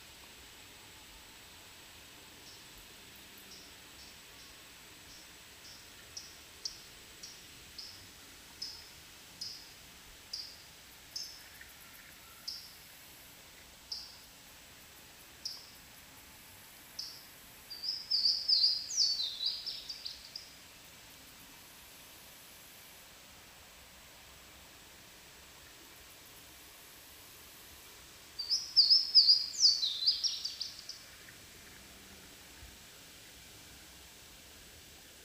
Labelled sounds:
Louisiana Waterthrush (Parkesia motacilla)